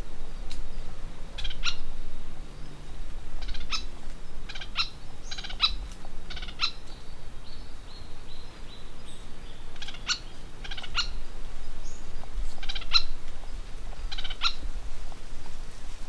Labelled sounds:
Rufous-capped Spinetail (Synallaxis ruficapilla)
- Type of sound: song